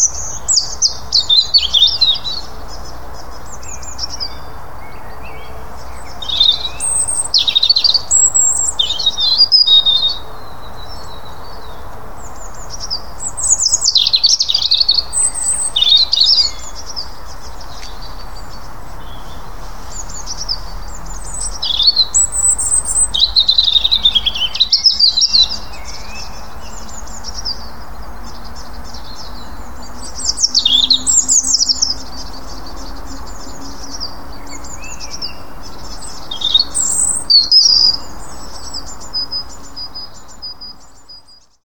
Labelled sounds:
European Robin (Erithacus rubecula)
- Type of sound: song